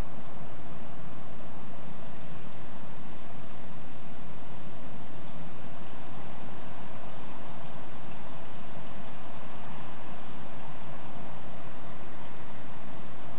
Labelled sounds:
Tawny Owl (Strix aluco)